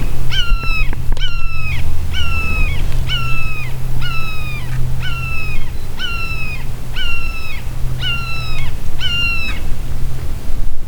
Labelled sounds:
Red-shouldered Hawk (Buteo lineatus)
- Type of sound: flight call
- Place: Galt Preserve (near Saint James City), Lee County, Florida, United States
- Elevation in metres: 0
- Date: 2021-12-25 03:30
- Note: Unseen bird apparently flying (because the sound source seemed to change). Scrubby pine-studded dry land near water, not far from eagle nest and osprey